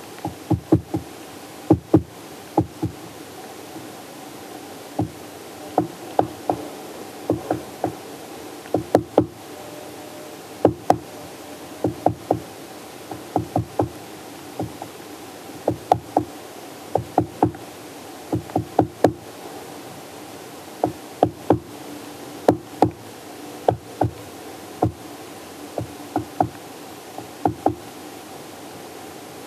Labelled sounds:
Black Woodpecker (Dryocopus martius)
- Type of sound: drumming